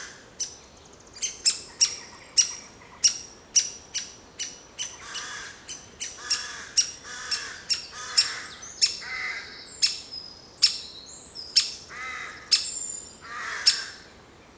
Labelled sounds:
Great Spotted Woodpecker (Dendrocopos major)